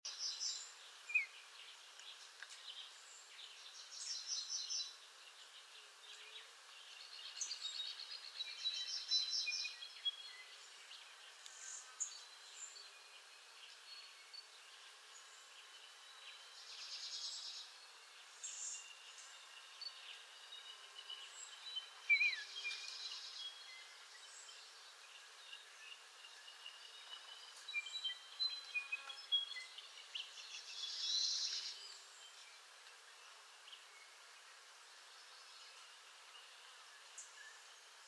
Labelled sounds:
Grey-collared Becard (Pachyramphus major)
- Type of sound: call
- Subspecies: uropygialis
- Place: Reserva de la Chara Pinta (Tufted Jay Preserve), Sinaloa, Mexico
- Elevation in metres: 2000
- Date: 2019-04-21 09:35
- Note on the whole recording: a few very quiet calls from a pair; interval altered at 0:41